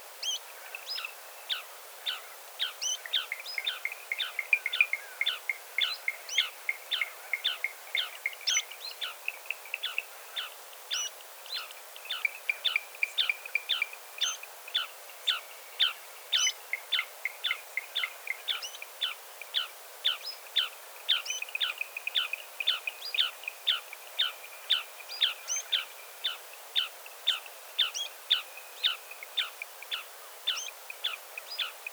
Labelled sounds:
Neblina Tapaculo (Scytalopus altirostris)
- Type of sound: song